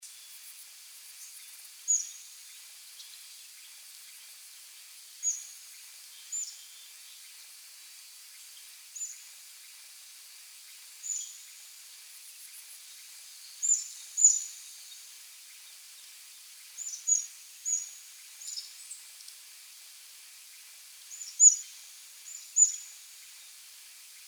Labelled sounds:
Brown-capped Weaver (Ploceus insignis)
- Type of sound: call
- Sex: female, male
- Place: Ruhija, Bwindi Impenetrable Forest, Kisoro, Western Region, Uganda
- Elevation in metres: 2400
- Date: 2015-02-25 14:58
- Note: Male and female foraging and hopping along branches of a large tree. Habitat: primary montane forest